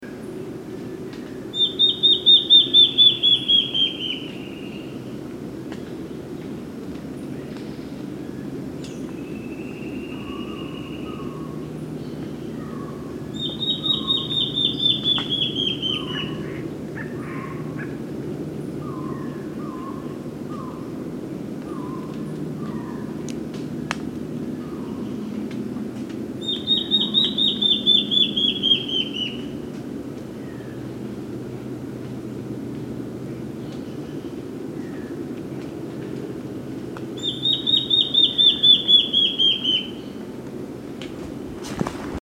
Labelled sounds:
Black-faced Antbird (Myrmoborus myotherinus)
- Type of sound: song
- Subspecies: ochrolaemus
- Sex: male
- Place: Parauapebas, Pará, Brazil
- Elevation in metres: 700
- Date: 2019-04-25 07:00